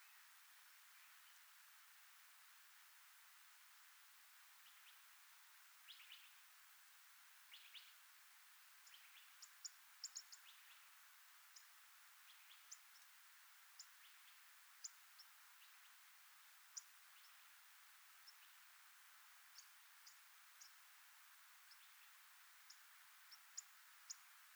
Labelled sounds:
Curve-billed Thrasher (Toxostoma curvirostre)